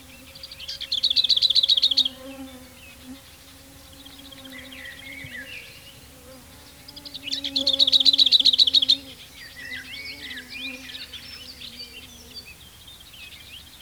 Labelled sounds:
Lesser Whitethroat (Curruca curruca)
- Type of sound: song